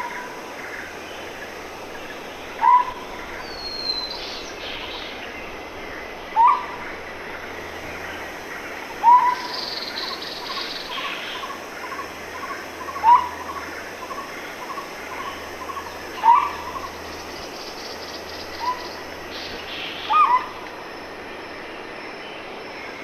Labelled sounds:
Green-eared Barbet (Psilopogon faiostrictus)
- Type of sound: call